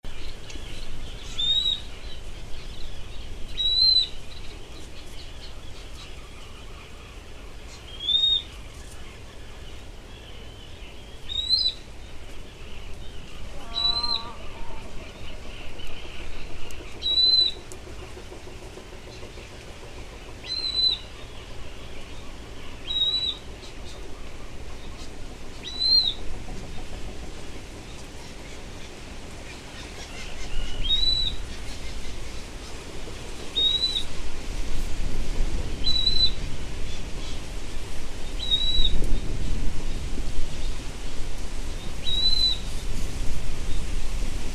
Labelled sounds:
Water Rail (Rallus aquaticus)
- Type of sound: call
- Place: Trögden, Uppsala län, Sweden
- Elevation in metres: 10
- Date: 2020-07-09 09:12